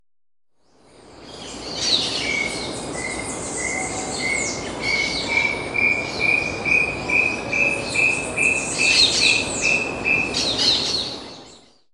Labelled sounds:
Brown Tinamou (Crypturellus obsoletus)
- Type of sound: song
- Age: adult
- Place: Guarau, Peruibe, Sao Paulo, Brazil
- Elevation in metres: 80
- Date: 2022-07-26 09:04
- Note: Unfiltered natural song via Song Meter Mini